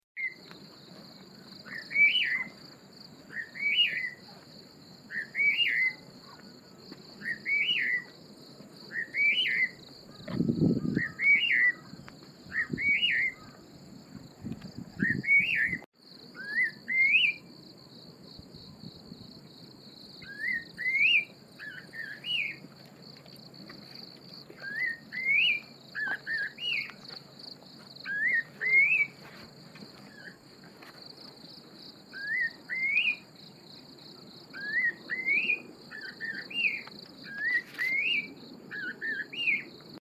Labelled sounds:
Plain Laughingthrush (Pterorhinus davidi)
- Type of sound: song
- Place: Baiwangshan, Haidian, Beijing, China
- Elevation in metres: 150
- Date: 2022-09-10 09:00